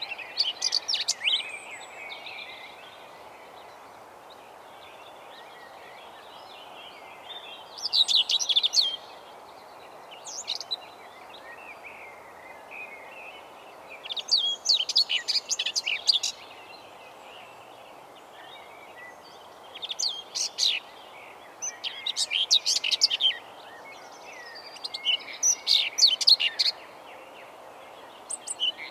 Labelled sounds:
Common Whitethroat (Curruca communis)